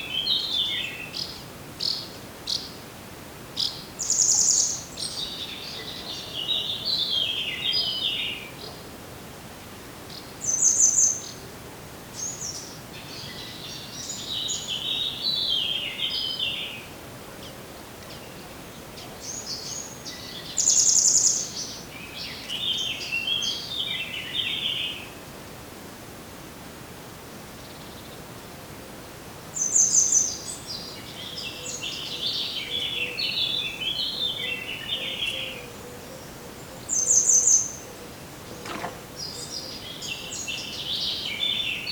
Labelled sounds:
Grey Wagtail (Motacilla cinerea)
- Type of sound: call